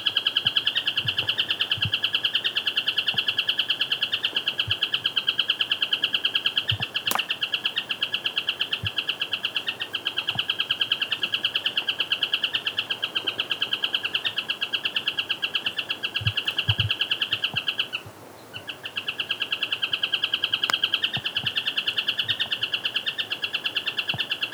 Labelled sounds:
Diademed Tapaculo (Scytalopus schulenbergi)
- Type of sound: song